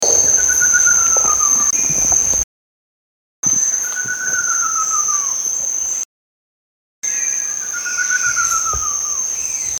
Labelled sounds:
Philippine Trogon (Harpactes ardens)
- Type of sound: call
- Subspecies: minor
- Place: Polillo, Polillo Island, Quezon Province, Luzon, Philippines